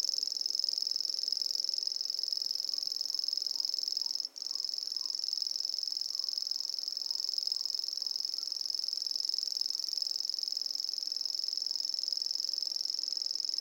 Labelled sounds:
Common Grasshopper Warbler (Locustella naevia)
- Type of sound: song